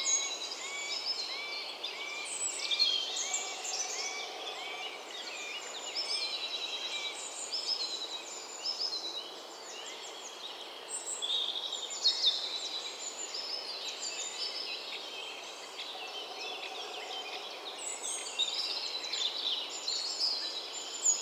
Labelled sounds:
Great Spotted Woodpecker (Dendrocopos major)
- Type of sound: drumming